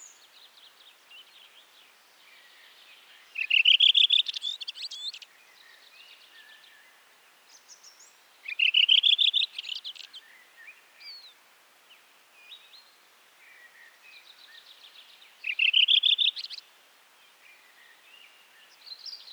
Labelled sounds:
Redwing (Turdus iliacus)
- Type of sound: song